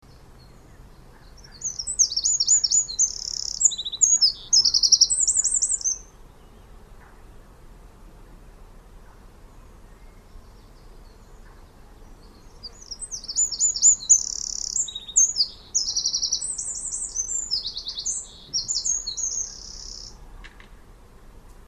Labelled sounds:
Eurasian Wren (Troglodytes troglodytes)
- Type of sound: song
- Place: Sezelhe, Montalegre, Vila Real, Portugal
- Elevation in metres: 1000
- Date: 2018-07-07 12:32